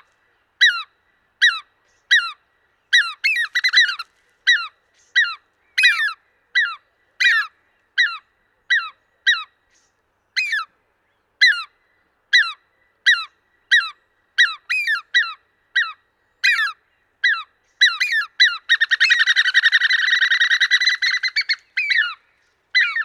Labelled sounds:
Hemprich's Hornbill (Lophoceros hemprichii)
- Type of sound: call